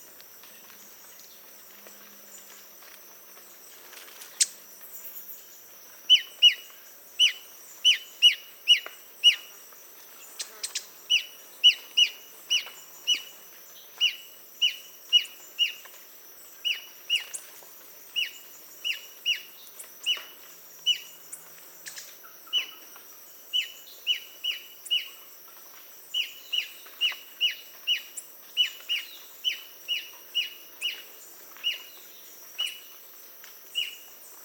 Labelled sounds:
Ferruginous Antbird (Drymophila ferruginea)
- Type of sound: call